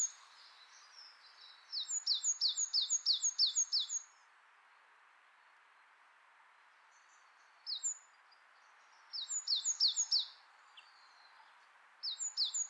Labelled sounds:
Coal Tit (Periparus ater)
- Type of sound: song